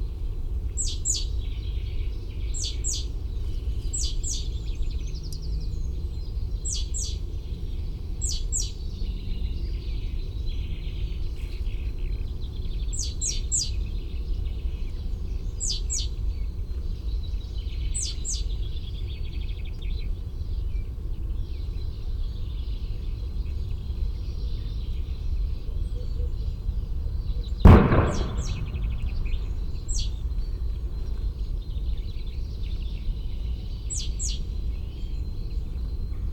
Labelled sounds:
Great Tit (Parus major)
- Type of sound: call